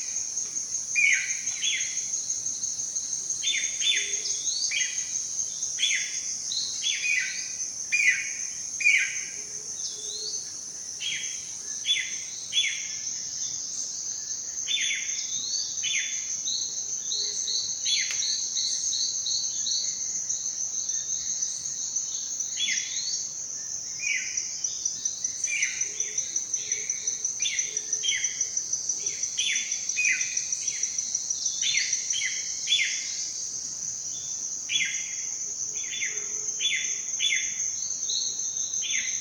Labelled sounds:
Scarlet-rumped Cacique (Cacicus microrhynchus)
- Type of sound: song